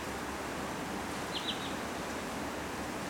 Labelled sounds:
Wood Sandpiper (Tringa glareola)
- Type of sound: nocturnal flight call
- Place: Dunkerque, Nord, Hauts-de-France, France
- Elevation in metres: 10
- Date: 2022-04-25 22:19